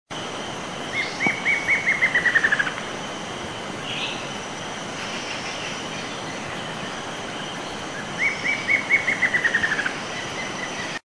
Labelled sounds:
Plain Antvireo (Dysithamnus mentalis)
- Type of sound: song
- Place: Pernambuco, Igarassu, Usina São José, Brazil
- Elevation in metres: 4
- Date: 2005-10-10